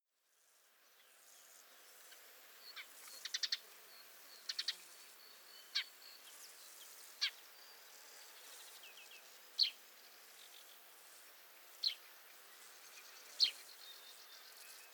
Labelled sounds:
Eurasian Tree Sparrow (Passer montanus)
- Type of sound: call
- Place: Karcag, Karcag District, Jász-Nagykun-Szolnok, Hungary
- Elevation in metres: 80
- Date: 2021-07-06 9:02